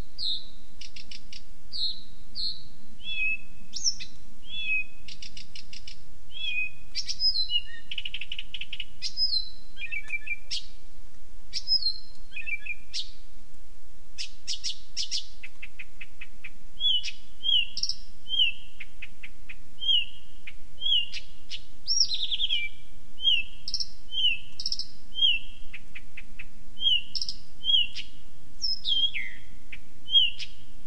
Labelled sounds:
Blyth's Reed Warbler (Acrocephalus dumetorum)
- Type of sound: song